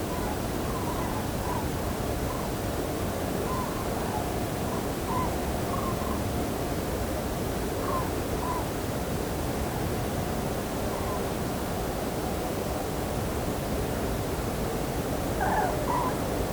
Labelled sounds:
Common Crane (Grus grus)
- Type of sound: nocturnal flight call